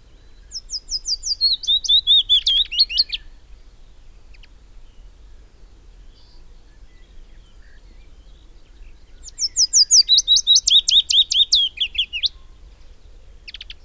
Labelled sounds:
Willow Warbler (Phylloscopus trochilus)
- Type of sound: song